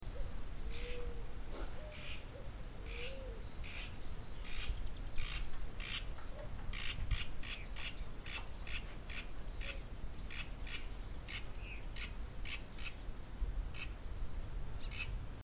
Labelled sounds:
House Wren (Troglodytes aedon)
- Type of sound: call
- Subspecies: bonariae
- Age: adult
- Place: Colón, Departamento Colón, Entre Ríos, Argentina
- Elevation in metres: 10
- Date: 2020-03-29 19:00